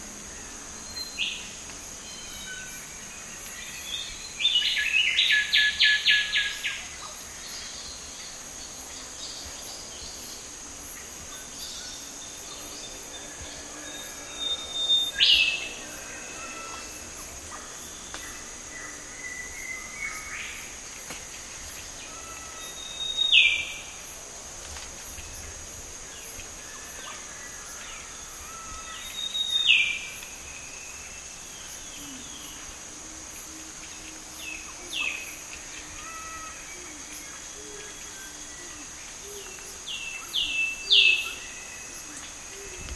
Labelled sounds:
Drab Whistler (Pachycephala griseonota)
- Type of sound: song